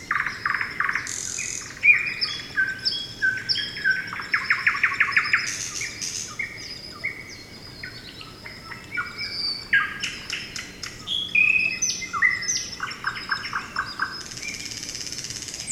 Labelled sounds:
Thrush Nightingale (Luscinia luscinia)
- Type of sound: song